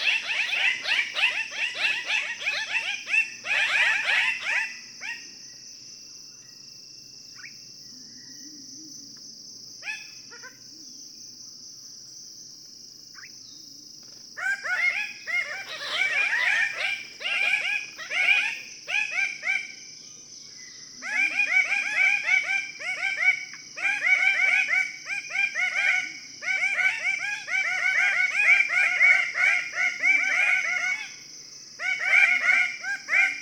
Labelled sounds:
Red Bird-of-paradise (Paradisaea rubra)
- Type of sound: song